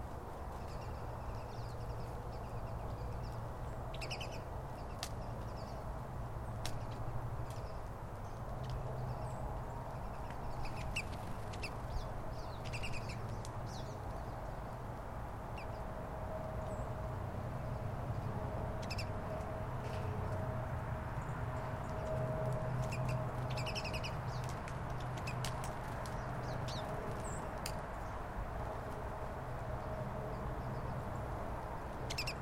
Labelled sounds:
Pine Siskin (Spinus pinus)